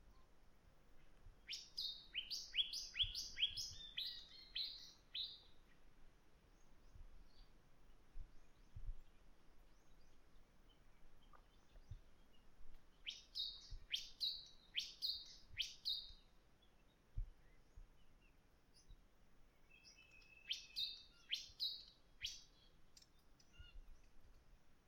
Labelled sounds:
Red-faced Cisticola (Cisticola erythrops)
- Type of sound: song
- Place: Kawamwaki Farm Forest, Tigoni, Kiambu County, Kenya
- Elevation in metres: 2000
- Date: 2018-01-13 16:30